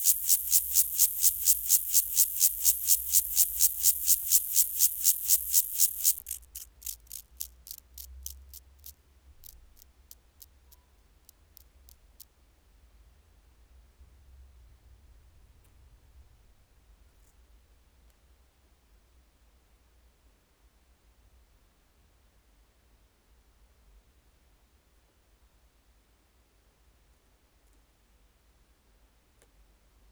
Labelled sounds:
Gomphocerus sibiricus